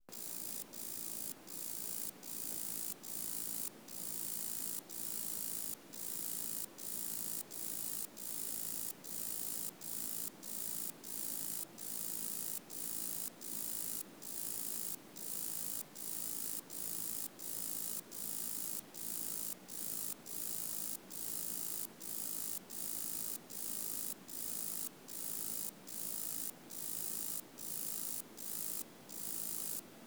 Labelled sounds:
Anelytra fastigata
- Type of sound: calling song
- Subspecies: fastigata
- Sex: male
- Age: adult
- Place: Chiang Mai, Doi Suthep-Pui, Thailand
- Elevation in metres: 1100
- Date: 1995-05-16 22:00
- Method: studio recording